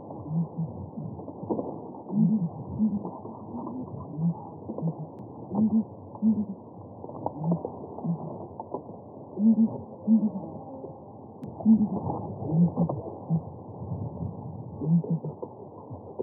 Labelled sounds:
Southern Ground Hornbill (Bucorvus leadbeateri)
- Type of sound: call